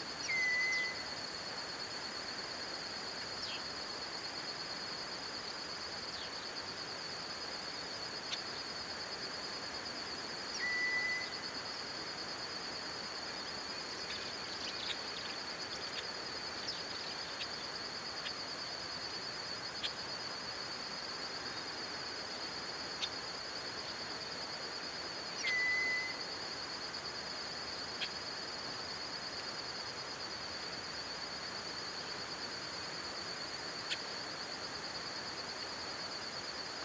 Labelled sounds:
Scarlet-headed Blackbird (Amblyramphus holosericeus)